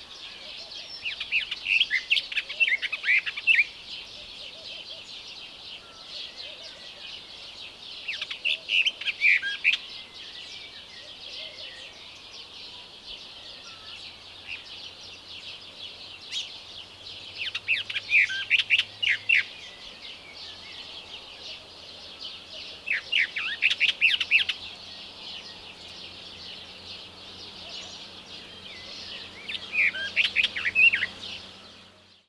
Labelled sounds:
Western Orphean Warbler (Curruca hortensis)
- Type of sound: song